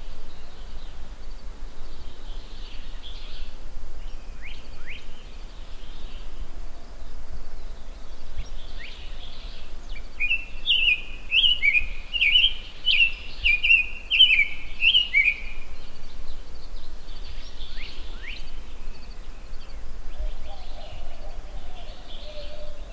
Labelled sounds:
Summer Tanager (Piranga rubra)
- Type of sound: song